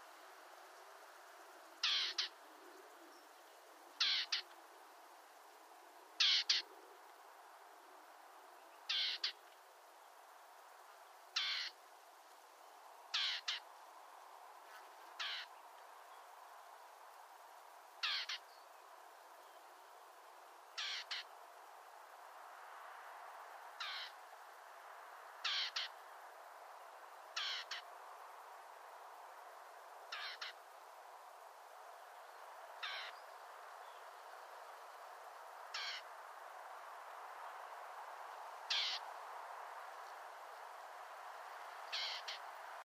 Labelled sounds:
Dartford Warbler (Curruca undata)
- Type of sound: call